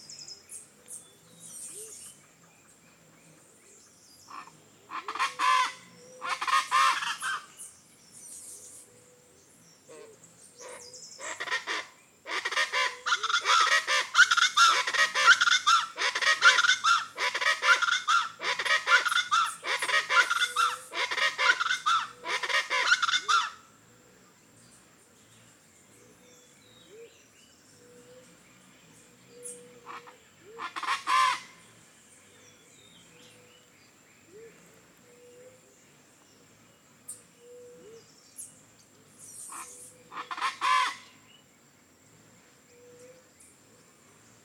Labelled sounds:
Rufous-vented Chachalaca (Ortalis ruficauda)
- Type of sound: call